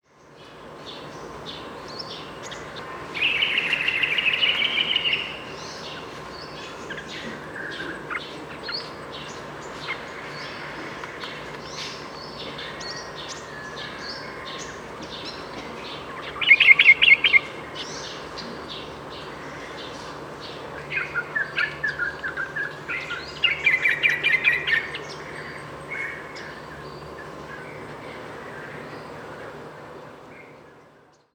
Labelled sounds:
Yellow-vented Bulbul (Pycnonotus goiavier)
- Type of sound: call
- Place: Selingan "turtle" Island, Sabah Borneo, Malaysia
- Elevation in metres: 0
- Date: 2014-01-02 16:48